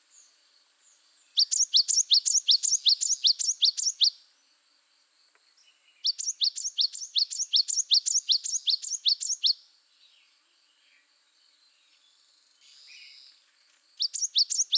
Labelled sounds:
Japanese Tit (Parus minor)
- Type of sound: song